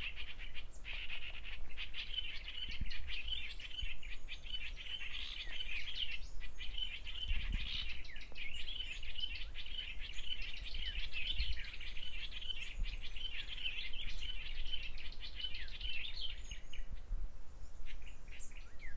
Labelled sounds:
Cape Batis (Batis capensis)